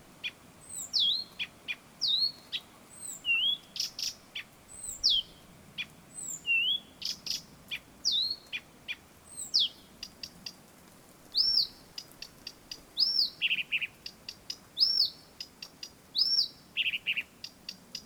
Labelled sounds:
Blyth's Reed Warbler (Acrocephalus dumetorum)
- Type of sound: song